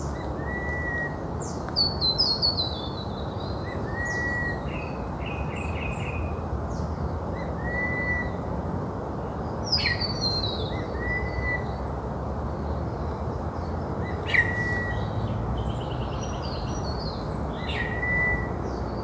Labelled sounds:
Fan-tailed Cuckoo (Cacomantis flabelliformis)
- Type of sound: call
- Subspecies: flabelliformis
- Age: adult
- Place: Nudgee Beach, Brisbane City, Queensland, Australia
- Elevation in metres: 0
- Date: 2020-07-20 14:28
- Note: whistling call